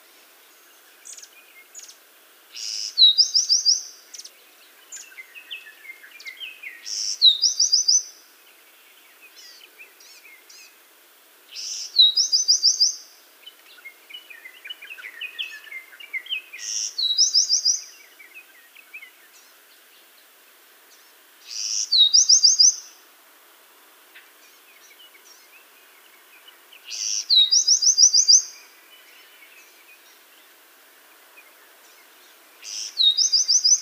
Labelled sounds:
Bewick's Wren (Thryomanes bewickii)